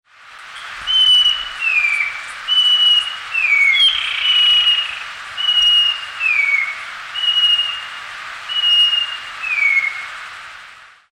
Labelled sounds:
Yellow-billed Cacique (Amblycercus holosericeus)
- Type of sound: duet
- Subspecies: australis
- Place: Napo: 'Cabañas San Isidro', 1-2 km SW Cosanga, Ecuador
- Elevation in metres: 2040